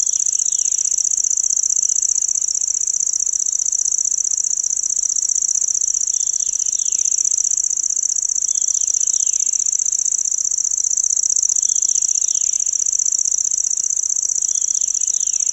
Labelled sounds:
Lanceolated Warbler (Locustella lanceolata)
- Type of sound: song